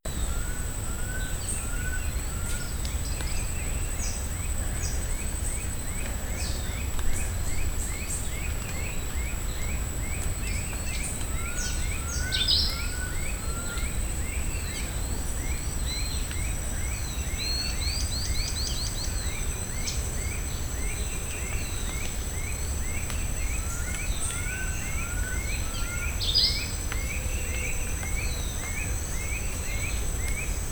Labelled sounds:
Black-breasted Puffbird (Notharchus pectoralis)
- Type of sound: song
- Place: Pipeline Road, Soberania National Park, Panama
- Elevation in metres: 70
- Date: 2017-03-03 08:32
- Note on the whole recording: Song has 73 upslurring elements, which is about 2 to 4 times more than in typical songs for this species